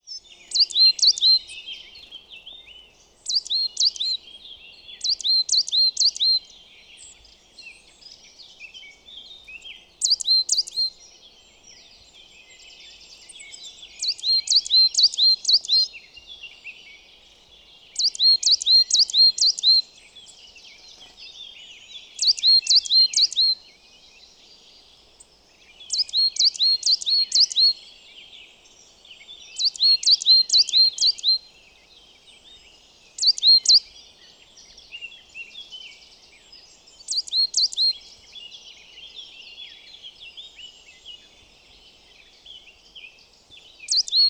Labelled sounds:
Coal Tit (Periparus ater)
- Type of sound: song
- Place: Puilaurens, Aude, Occitanie, France
- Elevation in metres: 950
- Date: 2020-06-28 08:45